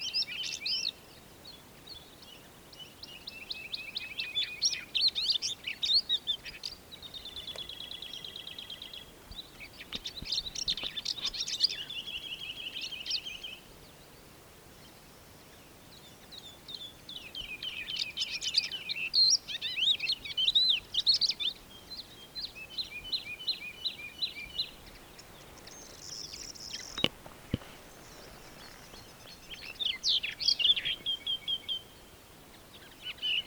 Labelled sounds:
Woodlark (Lullula arborea)
- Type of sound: song